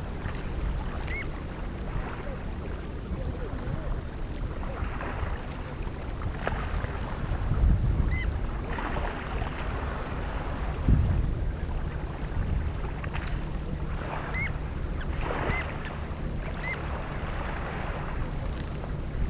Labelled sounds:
Eurasian Oystercatcher (Haematopus ostralegus)
- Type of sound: call